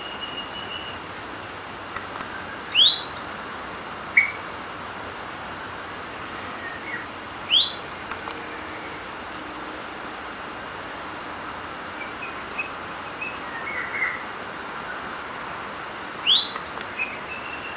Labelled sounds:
Band-tailed Manakin (Pipra fasciicauda)